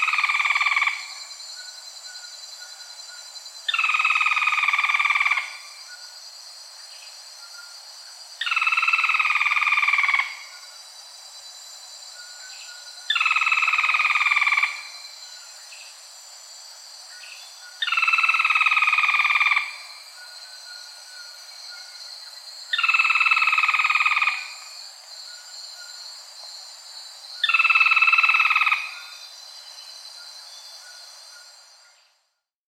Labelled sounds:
Olive-backed Foliage-gleaner (Automolus infuscatus)
- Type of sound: song